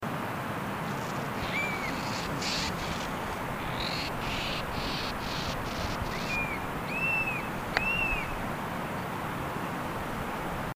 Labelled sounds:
Diademed Sandpiper-Plover (Phegornis mitchellii)
- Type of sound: call
- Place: Piedra Numerada, Santiago Province, Santiago Metropolitan Region, Chile
- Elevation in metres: 3390
- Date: 2012-12-29 21:00